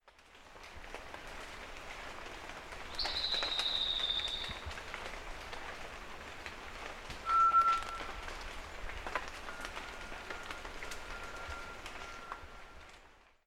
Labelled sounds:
Solitary Tinamou (Tinamus solitarius)
- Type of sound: call
- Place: Estrada dos tucanos, Paraibuna, São Paulo, Brazil
- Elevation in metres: 800
- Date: 2020-04-28 08:30
- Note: Gravado na borda de um grande remanescente de floresta atlântica em floresta secundária em estágio avancado de regeneração